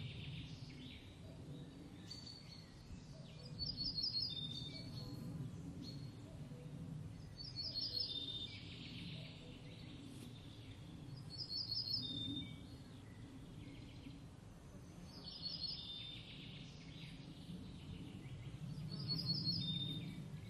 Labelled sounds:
Ortolan Bunting (Emberiza hortulana)
- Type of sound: song